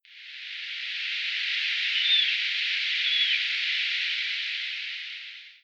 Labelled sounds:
Water Rail (Rallus aquaticus)
- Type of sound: flight call
- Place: Tychy Hetmańska (near Tychy), Tychy, śląskie, Poland
- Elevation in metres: 260
- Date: 2019-03-31 00:45
- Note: I suspect Golden Plover, but I'm not sure. Nocturnal recording in the city, high and low pass filters, ZOOM H1